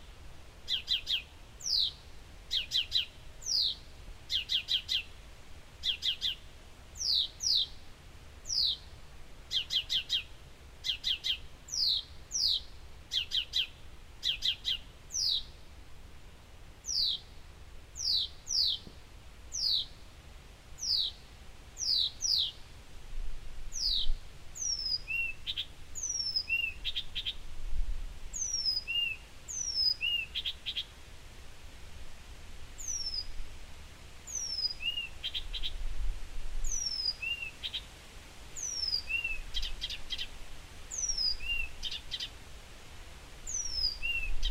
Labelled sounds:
Blyth's Reed Warbler (Acrocephalus dumetorum)
- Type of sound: song